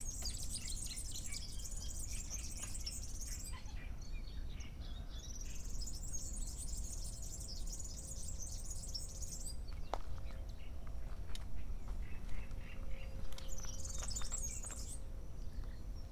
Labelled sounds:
European Serin (Serinus serinus)
- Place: Pla de Mallorca (near Can Picafort), Illes Balears, Illes Balears, Spain
- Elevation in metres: 0
- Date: 2022-06-06 08:30